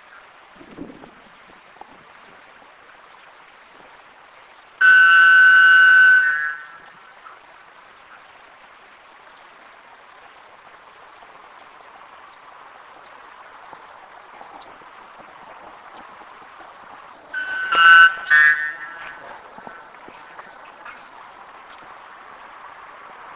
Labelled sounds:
White Bellbird (Procnias albus)
- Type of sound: song